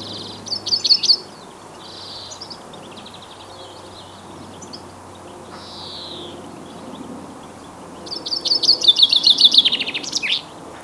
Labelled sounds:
Common Chaffinch (Fringilla coelebs)